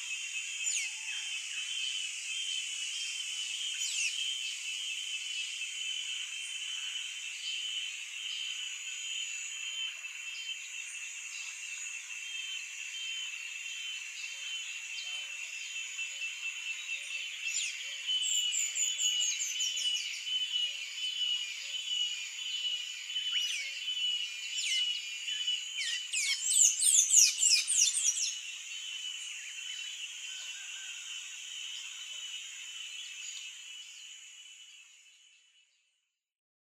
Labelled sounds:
Blue-grey Tanager (Thraupis episcopus)